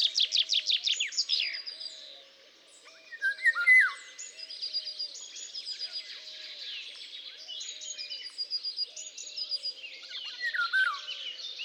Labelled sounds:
Eurasian Golden Oriole (Oriolus oriolus)
- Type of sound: song